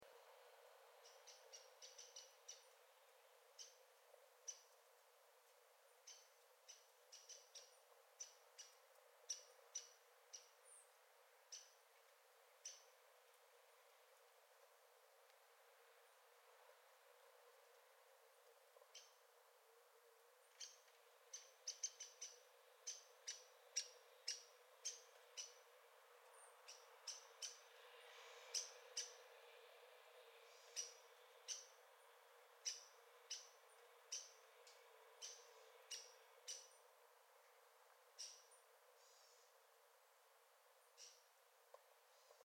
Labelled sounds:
Grey-breasted Woodpecker (Melanerpes hypopolius)
- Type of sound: call
- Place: Zapotitlán Salinas, Zapotitlán, Puebla, Mexico
- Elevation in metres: 1500
- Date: 2021-12-22 10:00